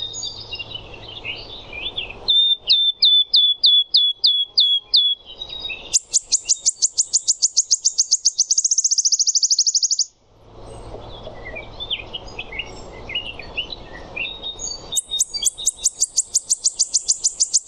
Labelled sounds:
Wood Warbler (Phylloscopus sibilatrix)
- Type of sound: song